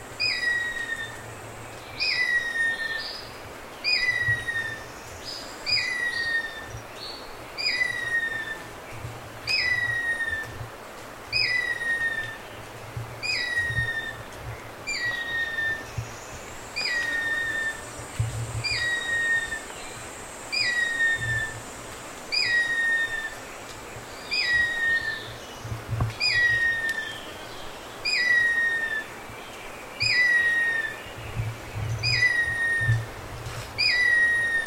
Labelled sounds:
Rufous-tailed Attila (Attila phoenicurus)
- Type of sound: call